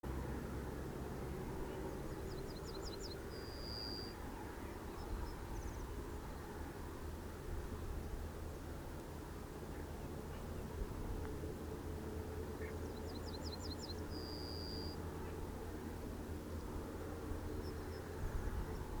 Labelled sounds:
Pine Bunting (Emberiza leucocephalos)
- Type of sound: song
- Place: Surgutsky District, Khanty-Mansiyskiy avtonomnyy okrug, Russian Federation
- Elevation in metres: 60
- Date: 2018-05-29 05:00